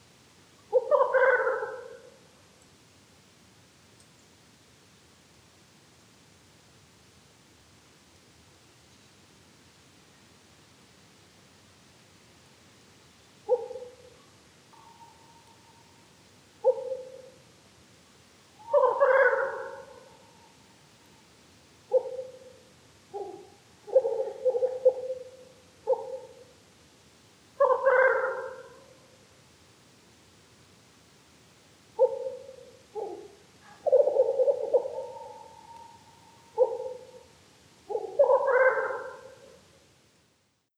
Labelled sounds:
Black Grouse (Lyrurus tetrix)
- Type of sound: song